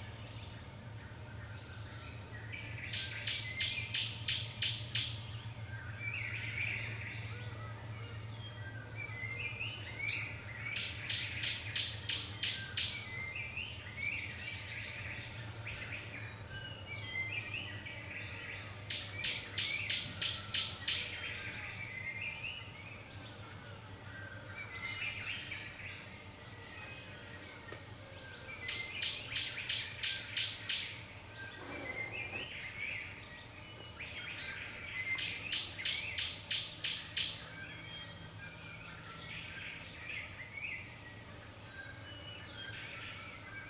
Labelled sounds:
Common Square-tailed Drongo (Dicrurus ludwigii)
- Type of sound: call